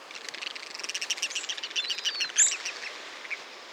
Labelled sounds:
Ruddy Turnstone (Arenaria interpres)
- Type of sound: call, flight call
- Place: Île-de-Sein, Finistère, Bretagne, France
- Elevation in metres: 0
- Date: 2019-10-06 09:00